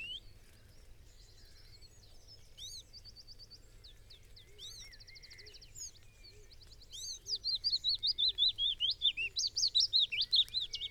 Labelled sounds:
Willow Warbler (Phylloscopus trochilus)